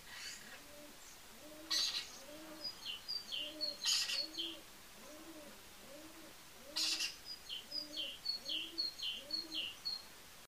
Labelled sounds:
Great Tit (Parus major)
- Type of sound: song